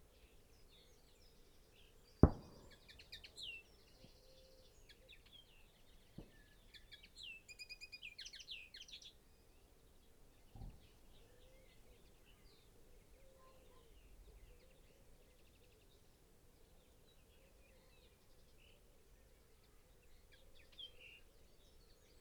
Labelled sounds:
Common Linnet (Linaria cannabina)
- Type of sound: song